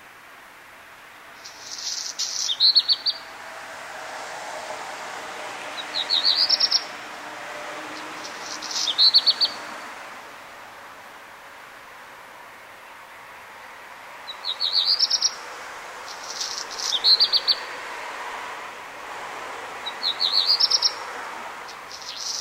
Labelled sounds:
Black Redstart (Phoenicurus ochruros)
- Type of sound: Song